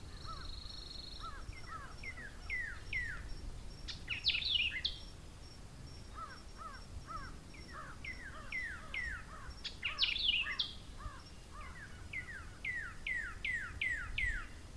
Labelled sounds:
White-eyed Vireo (Vireo griseus)
- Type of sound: song